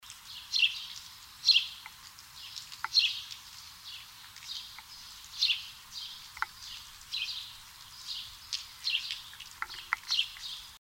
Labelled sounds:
House Sparrow (Passer domesticus)
- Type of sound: call
- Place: Stony Creek Metropark, Macomb County, Michigan, United States
- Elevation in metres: 240
- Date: 2015-06-12 09:00